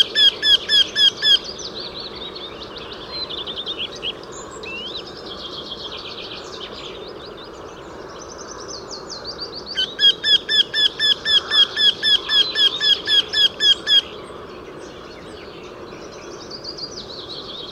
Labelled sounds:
Eurasian Wryneck (Jynx torquilla)
- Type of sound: song